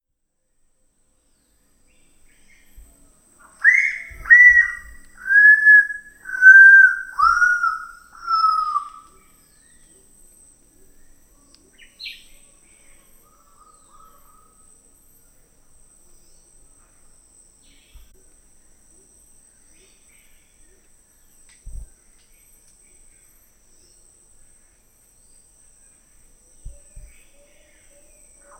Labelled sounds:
Pale-billed Sicklebill (Drepanornis bruijnii)
- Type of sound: song
- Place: Nimbokrang, Jayapura, Papua, Indonesia
- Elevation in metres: 70
- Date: 2015-10-25 08:00
- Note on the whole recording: Part of its call, at (0:03) and (2:18)